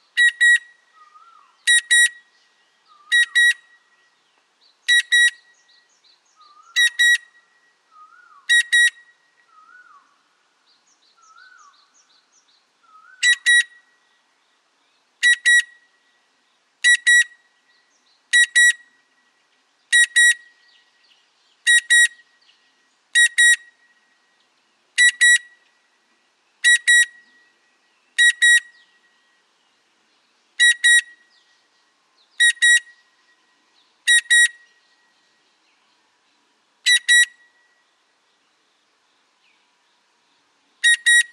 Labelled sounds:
Chestnut-winged Cuckoo (Clamator coromandus)